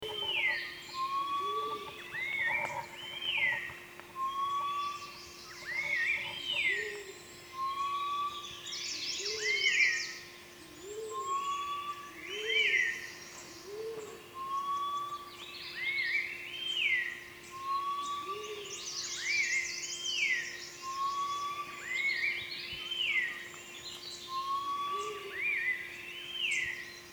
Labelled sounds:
Barred Cuckoo-Dove (Macropygia unchall)
- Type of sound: song
- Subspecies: tusalia
- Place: Eaglenest Wildlife Sanctuary, Arunachal Pradesh, India
- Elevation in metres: 2700
- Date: 2013-04-25 16:36